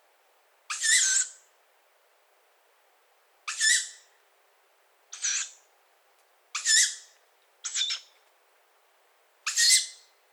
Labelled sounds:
Tawny Owl (Strix aluco)
- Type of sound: begging call